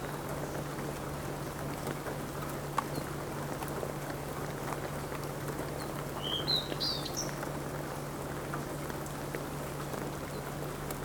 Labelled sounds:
Common Redstart (Phoenicurus phoenicurus)
- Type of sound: song